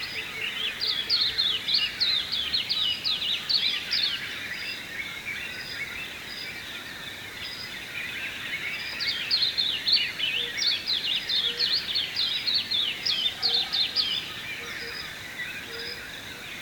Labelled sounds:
Southern Yellow White-eye (Zosterops anderssoni)